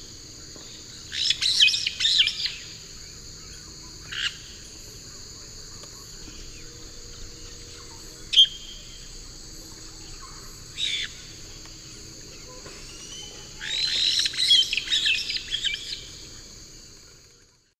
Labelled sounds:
Black-headed Parrot (Pionites melanocephalus)
- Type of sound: calls